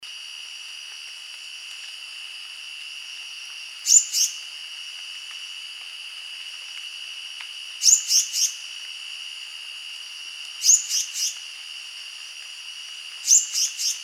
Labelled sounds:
Black-naped Monarch (Hypothymis azurea)
- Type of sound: dawn song, song
- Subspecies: consobrina
- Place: Teupah Selatan, Kabupaten Simeulue, Aceh, Indonesia
- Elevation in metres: 60
- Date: 2019-09-01 06:17